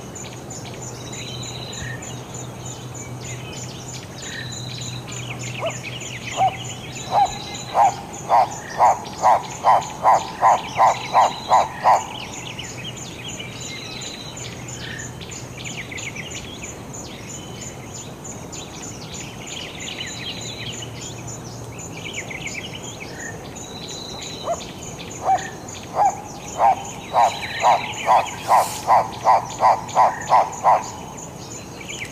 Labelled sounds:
Fischer's Turaco (Tauraco fischeri)
- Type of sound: song